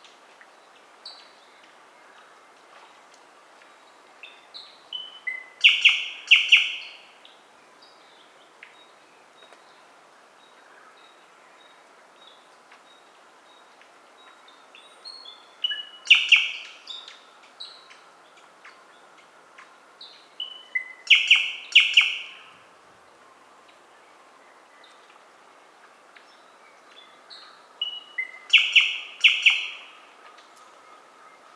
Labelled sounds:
Hair-crested Drongo (Dicrurus hottentottus)
- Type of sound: song
- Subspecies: borneensis
- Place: Kiau Gap Viewpoint, Kinabalu Park, Sabah, Borneo, Malaysia
- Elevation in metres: 1800
- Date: 2017-12-30 08:04
- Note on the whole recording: 4-5 individuals chasing each other while vocalising